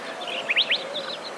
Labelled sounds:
Curve-billed Thrasher (Toxostoma curvirostre)
- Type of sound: call
- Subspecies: palmeri
- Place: Coon Bluff, Maricopa Co., AZ, United States
- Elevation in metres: 420
- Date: 2015-04-29 08:00